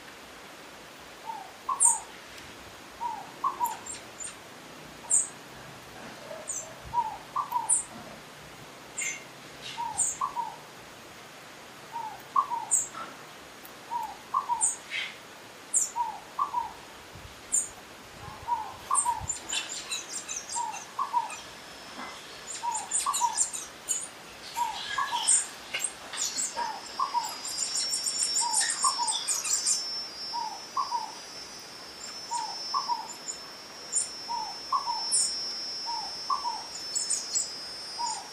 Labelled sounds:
Blue Dacnis (Dacnis cayana)